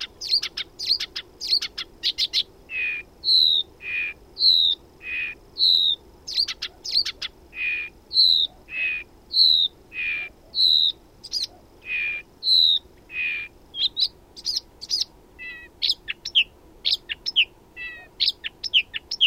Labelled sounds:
Blyth's Reed Warbler (Acrocephalus dumetorum)
- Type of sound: song